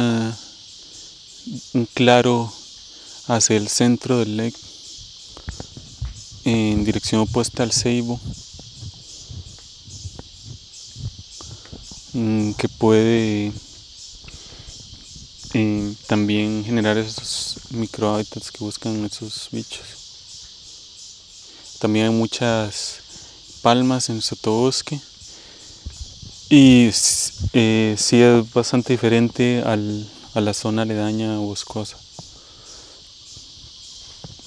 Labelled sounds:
Long-billed Hermit (Phaethornis longirostris)
- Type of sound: song